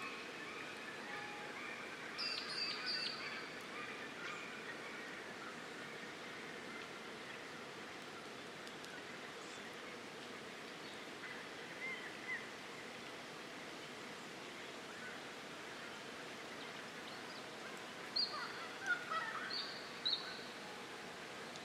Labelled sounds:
Noisy Friarbird (Philemon corniculatus)